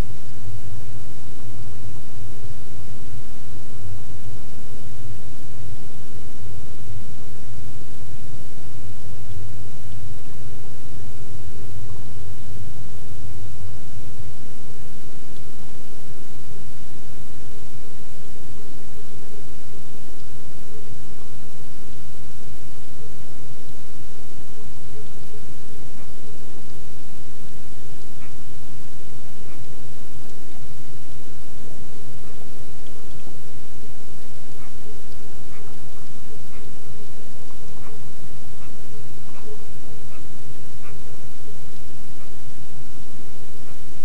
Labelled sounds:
Western Cattle Egret (Bubulcus ibis)
- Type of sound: nocturnal flight call